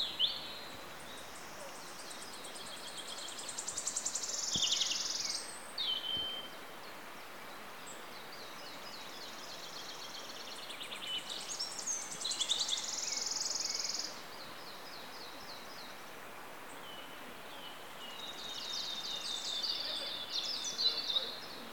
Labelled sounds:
Wood Warbler (Phylloscopus sibilatrix)